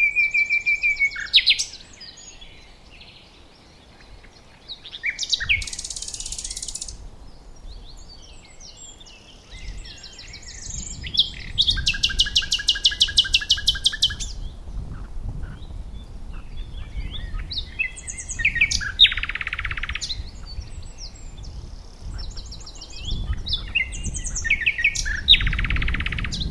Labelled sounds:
Common Nightingale (Luscinia megarhynchos)
- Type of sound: song